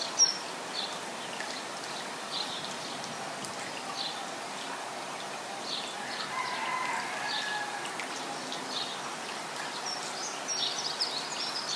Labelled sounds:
Dunnock (Prunella modularis)
- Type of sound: song